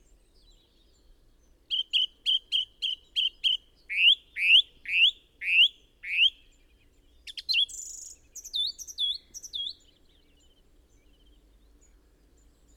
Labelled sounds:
Song Thrush (Turdus philomelos)
- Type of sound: song